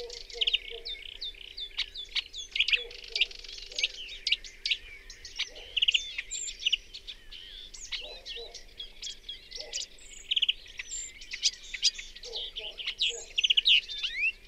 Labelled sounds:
Marsh Warbler (Acrocephalus palustris)
- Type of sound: song